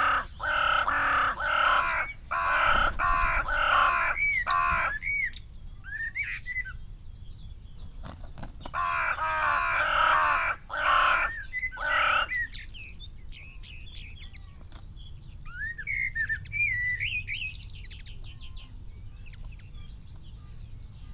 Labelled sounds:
Carrion Crow (Corvus corone)